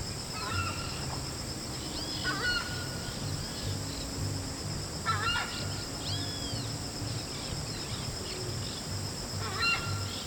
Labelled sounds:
Southern Screamer (Chauna torquata)
- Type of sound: song